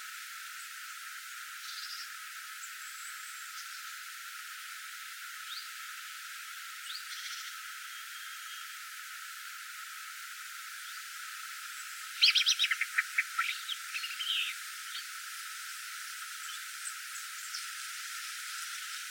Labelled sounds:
Common Blackbird (Turdus merula)
- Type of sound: subsong